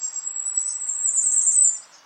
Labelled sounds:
Common Firecrest (Regulus ignicapilla)
- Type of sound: song
- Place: Calçada de Monte Castro, São Vicente, Braga, Portugal
- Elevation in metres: 180
- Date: 2024-03-05 11:03